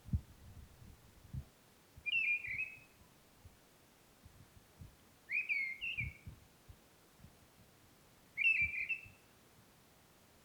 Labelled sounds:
Mistle Thrush (Turdus viscivorus)
- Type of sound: song
- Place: Gmina Łabowa (near Krynica), nowosądecki, Lesser Poland Voivodeship, Poland
- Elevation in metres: 850
- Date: 2022-02-27 10:30